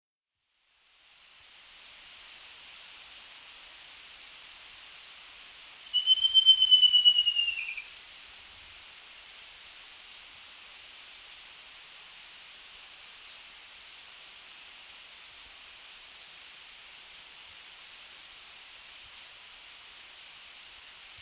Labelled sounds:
Slaty-crowned Antpitta (Grallaricula nana)
- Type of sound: song
- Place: R.N. Rio Blanco, Caldas, Colombia
- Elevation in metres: 2600
- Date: 2009-12-29 12:30